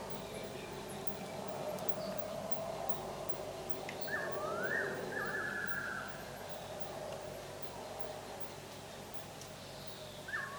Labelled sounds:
Fiery-necked Nightjar (Caprimulgus pectoralis)
- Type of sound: call